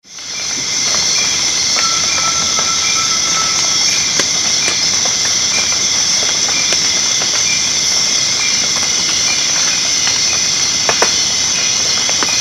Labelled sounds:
Central American Pygmy Owl (Glaucidium griseiceps)
- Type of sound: song
- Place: Esmeraldas: right bank Rio Santiago, above Estero Pote 7 km E Playa de Oro, Ecuador
- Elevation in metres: 120
- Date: 1999-10-19 18:20